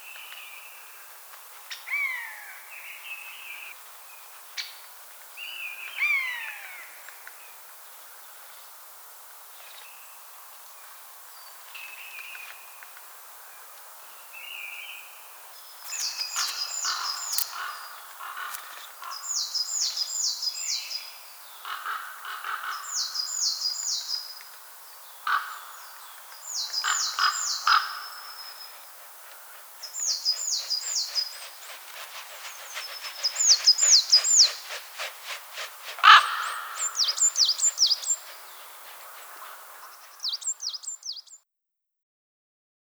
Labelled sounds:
Northern Raven (Corvus corax)